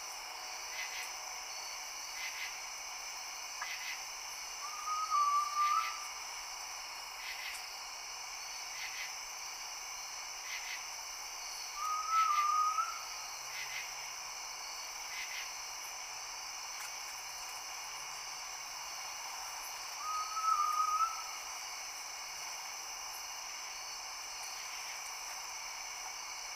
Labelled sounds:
Eastern Screech Owl (Megascops asio)
- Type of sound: call